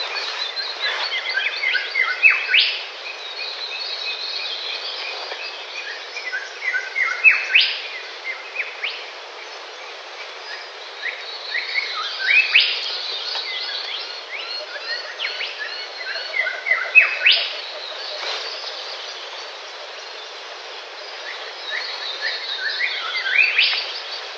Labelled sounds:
Baliem Whistler (Pachycephala balim)
- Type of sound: song
- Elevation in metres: 3100
- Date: 2019-06-01 07:00